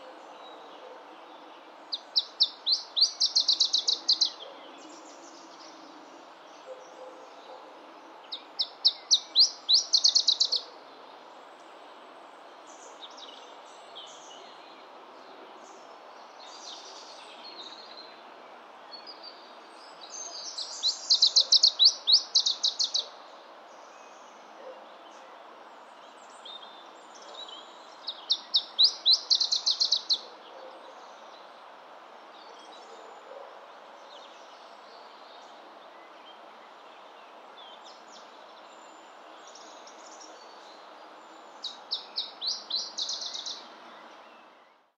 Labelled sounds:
Iberian Chiffchaff (Phylloscopus ibericus)
- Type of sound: song